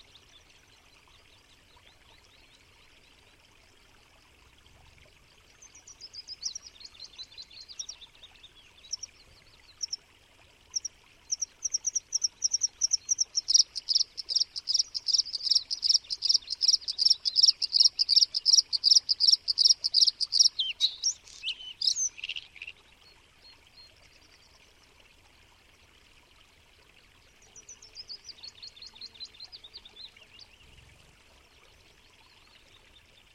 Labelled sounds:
Bluethroat (Luscinia svecica)
- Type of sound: song